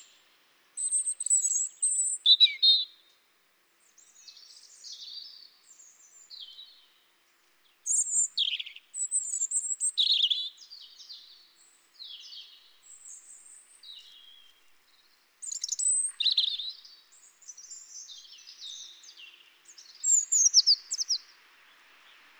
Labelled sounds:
European Robin (Erithacus rubecula)
- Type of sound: imitation, song
- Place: Rue du Gaz Landerneau, Finistère, Bretagne, France
- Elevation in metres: 10
- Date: 2024-01-18 06:44
- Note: mimicry Eurasian Blue Tit (species decteted by Merlin) car noise